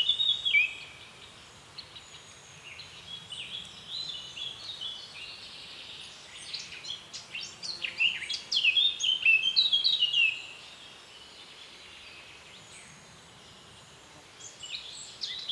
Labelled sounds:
Eurasian Blackcap (Sylvia atricapilla)
- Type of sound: song